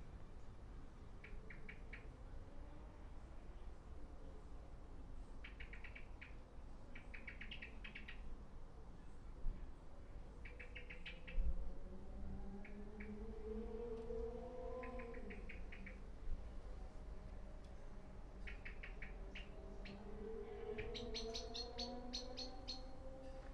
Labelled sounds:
Common Blackbird (Turdus merula)
- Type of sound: call